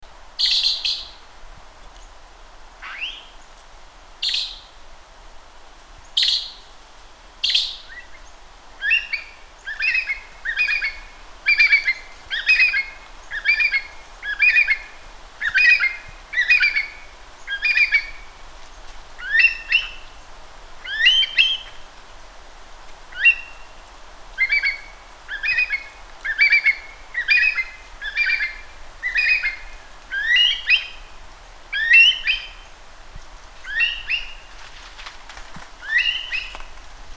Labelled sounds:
Yellow-billed Blue Magpie (Urocissa flavirostris)
- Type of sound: call
- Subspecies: cucullata
- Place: Mud Hut, Chopta/Chamoli, Uttarakhand, India
- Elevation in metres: 2900
- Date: 2018-03-18 16:57
- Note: Not entirely certain these are just calls or can be called song. A second bird is nearby but does not vocalize. Audible bird high up in a tree in semi-open mixed forest